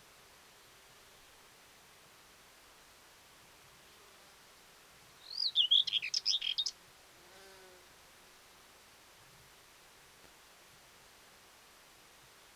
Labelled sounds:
Common Whitethroat (Curruca communis)
- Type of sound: song